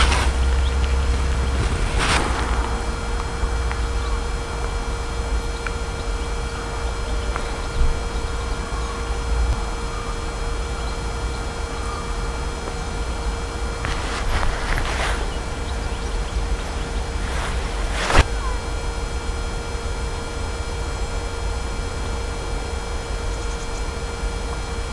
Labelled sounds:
European Goldfinch (Carduelis carduelis)
- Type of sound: call, flight call
- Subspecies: carduelis
- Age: adult
- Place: Gmina Kęty (near Kęty), Powiat oświęcimski, Małopolskie, Poland
- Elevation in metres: 280
- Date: 2022-01-16 14:45
- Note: on Populus trees